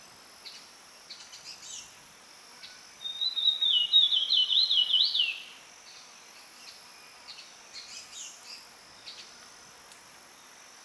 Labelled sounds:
Green-fronted White-eye (Zosterops minor)
- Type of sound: song